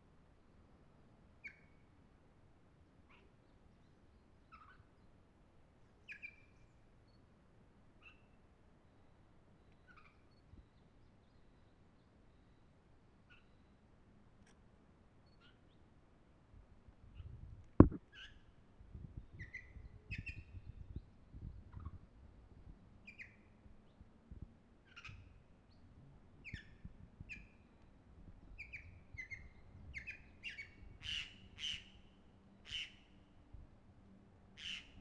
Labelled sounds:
White-throated Magpie-Jay (Calocitta formosa)
- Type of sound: call, song
- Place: Cocula Municipality, Guerrero, Mexico
- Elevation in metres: 550
- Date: 2015-05-28 10:00
- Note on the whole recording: Recorder Zoom H4n y Shotgun AT-835a